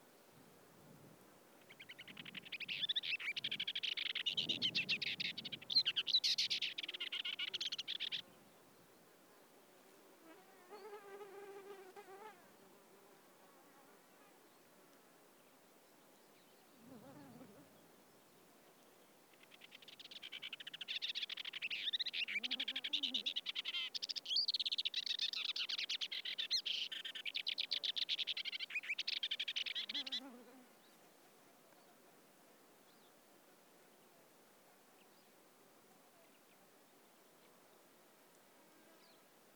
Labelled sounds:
Sykes's Warbler (Iduna rama)
- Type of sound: song
- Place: Taukum Desert, Kazakhstan
- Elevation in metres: 400
- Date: 2022-06-15 10:04